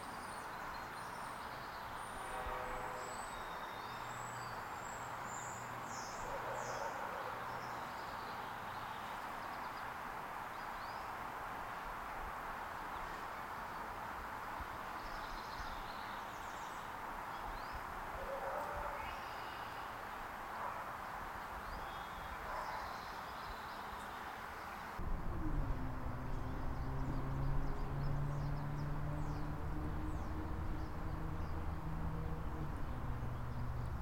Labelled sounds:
American Redstart (Setophaga ruticilla)
- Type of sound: song